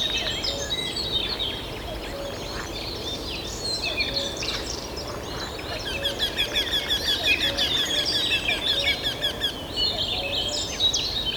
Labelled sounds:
Eurasian Wryneck (Jynx torquilla)
- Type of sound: song